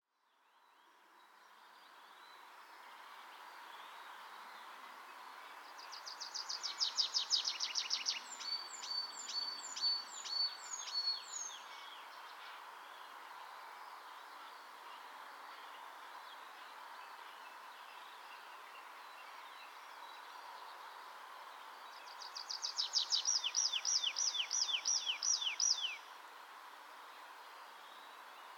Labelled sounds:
Tree Pipit (Anthus trivialis)
- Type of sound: song
- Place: Sandemar, Sweden
- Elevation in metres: 10
- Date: 2022-05-29 10:00